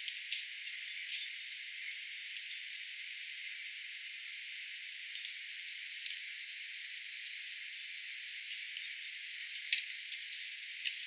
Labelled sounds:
Red Crossbill (Loxia curvirostra)
- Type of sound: song